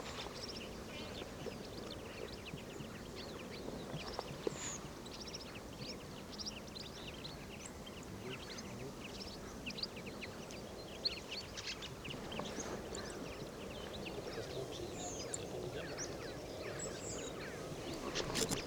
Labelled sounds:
Ring Ouzel (Turdus torquatus)
- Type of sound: flight call
- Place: Saint-Quentin-en-Tourmont, Somme, Hauts-de-France, France
- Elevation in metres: 10
- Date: 2020-10-17 07:30